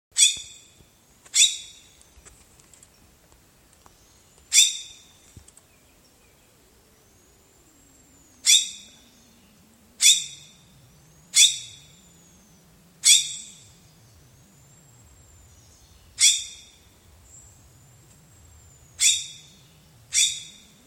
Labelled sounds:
Unicolored Jay (Aphelocoma unicolor)
- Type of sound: call
- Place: San Pedro Yólox, Oaxaca, Mexico
- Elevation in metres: 2000
- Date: 2017-04-10 14:35
- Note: Some camera clicks in the background